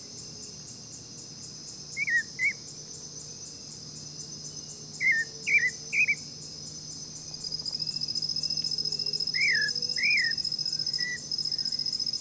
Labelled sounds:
Pale-breasted Thrush (Turdus leucomelas)
- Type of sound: dawn song